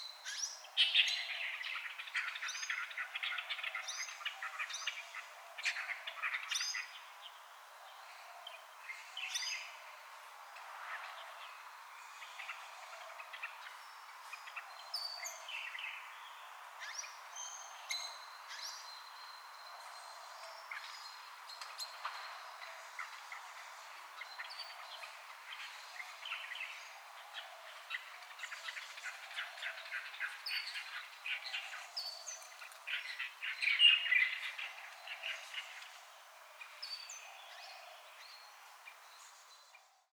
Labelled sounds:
Oriental Magpie (Pica serica)
- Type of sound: call